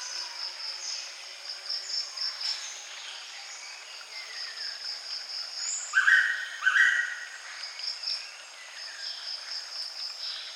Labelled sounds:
Blue-winged Pitta (Pitta moluccensis)
- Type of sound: song